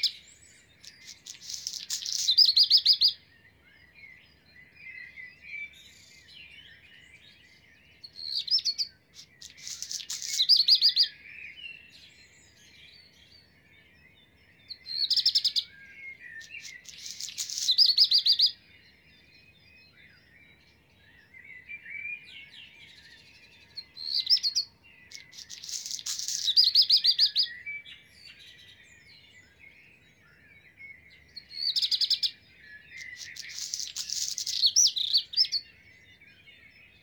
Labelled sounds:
Black Redstart (Phoenicurus ochruros)
- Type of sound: song